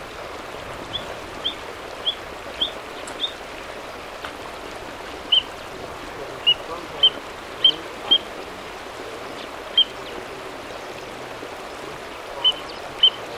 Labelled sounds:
Long-billed Plover (Charadrius placidus)